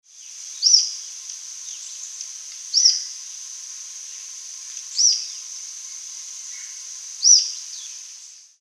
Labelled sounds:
Rough-legged Tyrannulet (Phyllomyias burmeisteri)
- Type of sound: song
- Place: PN Ybyturuzu, Central, Paraguay
- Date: 2000-08-24